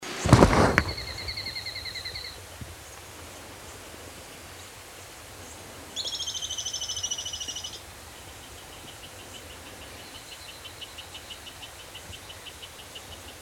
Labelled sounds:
Paramillo Tapaculo (Scytalopus canus)
- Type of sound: call
- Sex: female
- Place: Antioquia: Páramo de Frontino camp 1, Colombia
- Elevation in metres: 3300
- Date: 2004-08-11 5:50
- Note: Tape ref. B 17-18